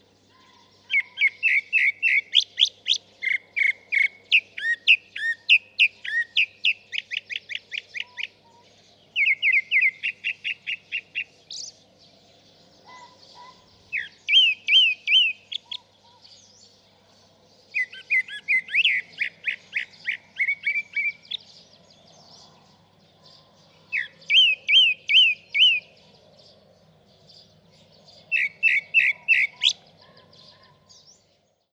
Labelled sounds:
Grey-backed Thrush (Turdus hortulorum)
- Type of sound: song